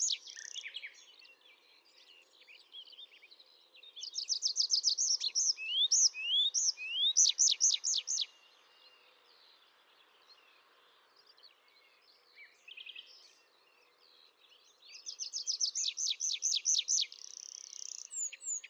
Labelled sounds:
Tree Pipit (Anthus trivialis)
- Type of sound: song